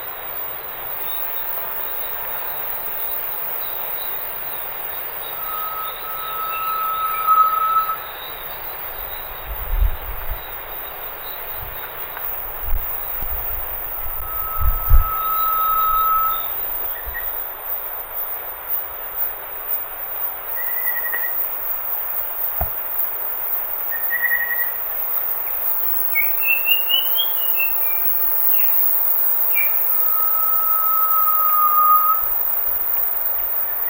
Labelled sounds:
Black-crowned Pitta (Erythropitta ussheri)
- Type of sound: song